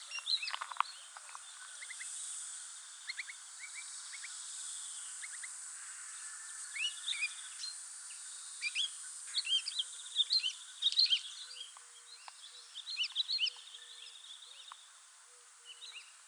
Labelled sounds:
Woodlark (Lullula arborea)
- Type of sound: call, flight call
- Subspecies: pallida
- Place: Lesbos, North Aegean Region, Decentralized Administration of the Aegean, Greece
- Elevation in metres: 30
- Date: 2021-06-26 08:30